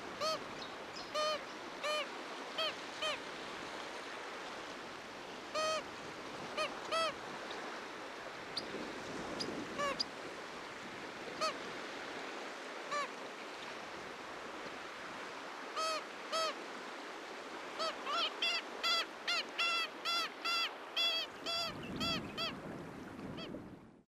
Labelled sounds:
Pied Stilt (Himantopus leucocephalus)
- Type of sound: call